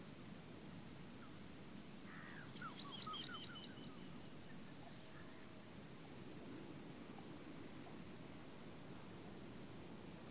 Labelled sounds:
Common Shelduck (Tadorna tadorna)
- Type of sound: nocturnal flight call
- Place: Coddstown, Wexford, County Wexford, Ireland
- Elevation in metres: 0
- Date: 2022-04-27 23:00